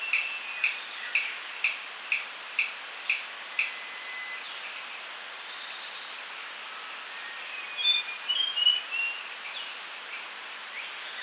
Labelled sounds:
Cockerell's Fantail (Rhipidura cockerelli)
- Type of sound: song